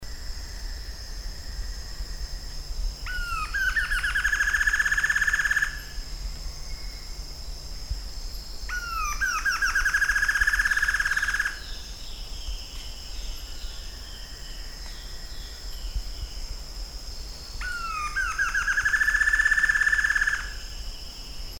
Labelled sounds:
Common Paradise Kingfisher (Tanysiptera galatea)
- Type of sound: song
- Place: above Wailebed, Batanta Island, Papua Barat, Indonesia
- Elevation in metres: 300
- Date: 2008-08-28